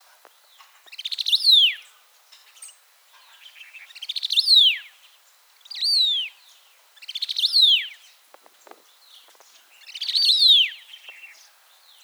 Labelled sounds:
Streaked Laughingthrush (Trochalopteron lineatum)
- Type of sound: duet, song
- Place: Jungle Lore Birding Lodge, Pangot, Uttarakhand, India
- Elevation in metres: 2000
- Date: 2023-02-15 14:00
- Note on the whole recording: Two in garden of Jungle Lore Lodge, Pangot. natural interaction, no playback used